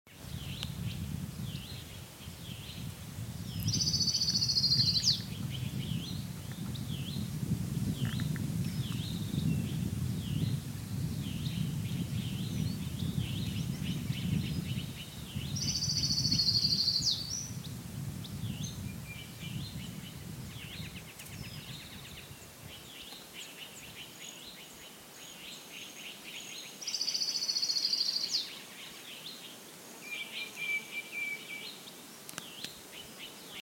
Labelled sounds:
Colima Warbler (Leiothlypis crissalis)
- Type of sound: song
- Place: Big Bend National Park, Brewster County, Texas, United States
- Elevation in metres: 2100
- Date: 2014-05-12 11:52
- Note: Bird located near the ranger cabin in Boot Spring